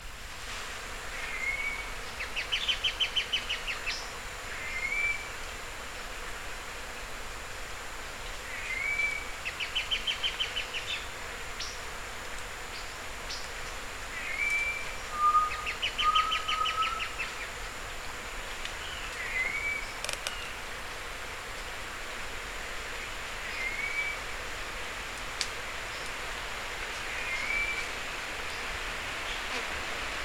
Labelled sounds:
Helmeted Manakin (Antilophia galeata)
- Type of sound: ID certainty 100%. (Archiv. tape 378 side A track 29 seq. A)